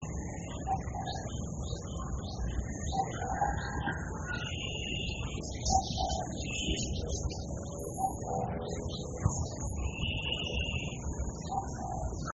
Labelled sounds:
Spotted Dove (Spilopelia chinensis)
- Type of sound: song
- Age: adult
- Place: Kecamatan Bogor Barat (near Bogor), Kota Bogor, Jawa Barat, Indonesia
- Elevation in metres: 190
- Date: 2020-12-22 07:00
- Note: Around settlement and cultivation area